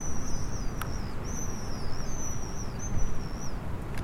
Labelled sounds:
Plain Swift (Apus unicolor)
- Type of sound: call, flight call
- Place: Coast of Bajamar (La Laguna), Tenerife, Canary Islands, Spain
- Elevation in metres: 60
- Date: 2020-08-04 17:00
- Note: There is some background sound of the sea